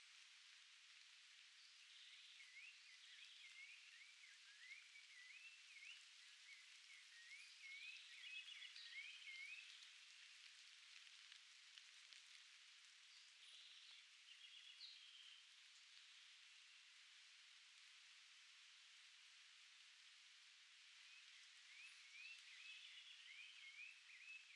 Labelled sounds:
Rufous-bellied Thrush (Turdus rufiventris)
- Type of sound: song
- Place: Pista Claudio Coutinho, Rio de Janeiro, Brazil
- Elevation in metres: 0
- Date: 2016-11-05 13:00
- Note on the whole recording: Raining. Recording filtered